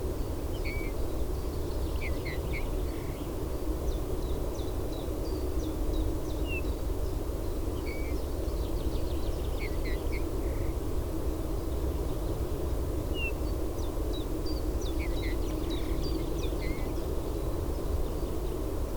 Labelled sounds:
Eurasian Bullfinch (Pyrrhula pyrrhula)